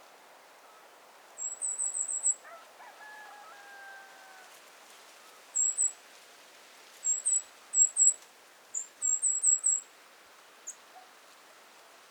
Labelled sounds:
Common Firecrest (Regulus ignicapilla)